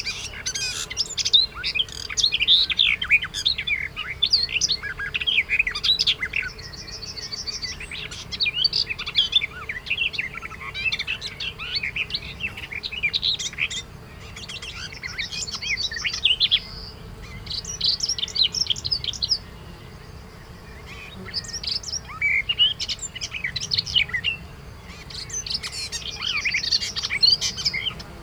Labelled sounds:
Garden Warbler (Sylvia borin)